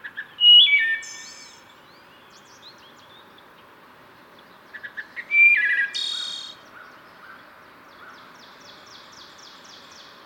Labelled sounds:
Wood Thrush (Hylocichla mustelina)
- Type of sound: song